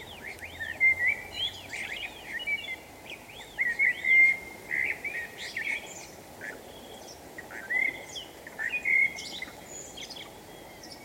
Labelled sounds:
Common Starling (Sturnus vulgaris)